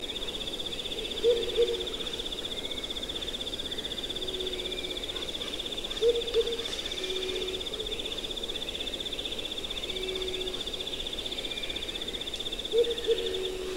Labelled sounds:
Lesson's Motmot (Momotus lessonii)
- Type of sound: song
- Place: Bonampak, Chiapas, Mexico
- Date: 2003-04-10 06:30
- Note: ID certainty 100%. (Archiv. tape 163 side B track 4 seq. B)